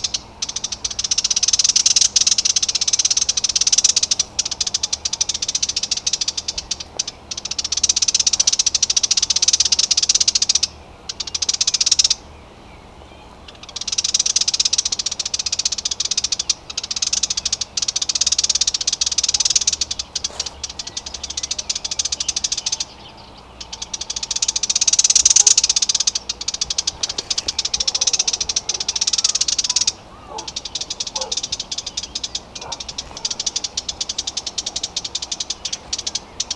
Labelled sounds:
Sardinian Warbler (Curruca melanocephala)
- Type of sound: alarm call